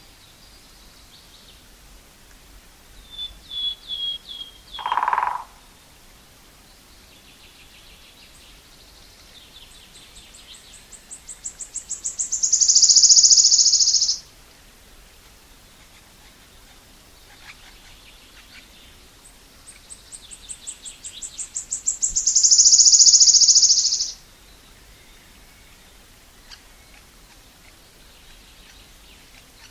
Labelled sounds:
Wood Warbler (Phylloscopus sibilatrix)